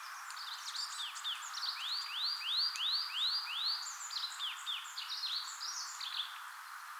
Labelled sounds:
Olive-backed Pipit (Anthus hodgsoni)
- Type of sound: song
- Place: Rechka Mishiha village at Baikal Ringing Station, Tankhoy, Irkutsk, Russian Federation
- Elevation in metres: 461
- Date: 2018-05-27 18:07